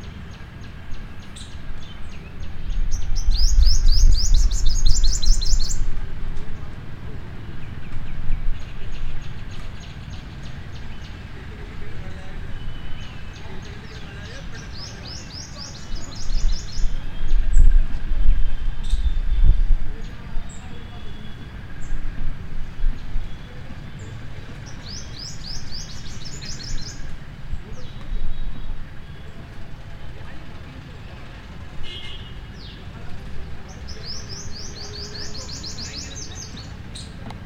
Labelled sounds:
Purple Sunbird (Cinnyris asiaticus)